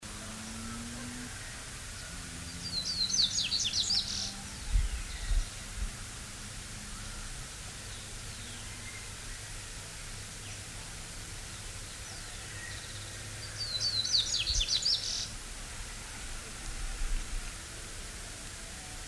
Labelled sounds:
Yellow-bellied Seedeater (Sporophila nigricollis)
- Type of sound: song
- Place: Villa de Leyva (Nido Verde), Boyaca, Colombia
- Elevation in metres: 2000
- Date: 2002-06-09